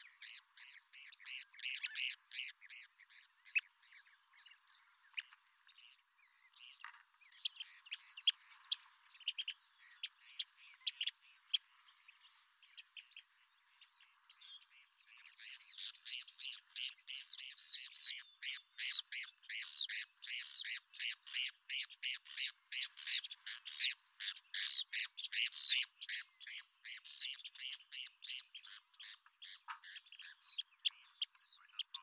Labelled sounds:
Wilson's Plover (Charadrius wilsonia)
- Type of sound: alarm call